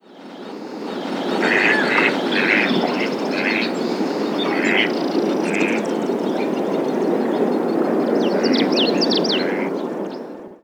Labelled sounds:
Mallard (Anas platyrhynchos)
- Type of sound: call
- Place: Morro Coast Audubon Society Sweet Springs Nature Preserve (near Baywood-Los Osos), San Luis Obispo County, California, United States
- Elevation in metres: 0
- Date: 2022-04-09 9:16